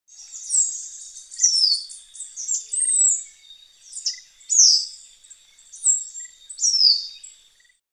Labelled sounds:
Caracas Brushfinch (Arremon phaeopleurus)
- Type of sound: song
- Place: Turgua area, Aragua 800 -, Venezuela
- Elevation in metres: 1100
- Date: 1997-07-19 07:00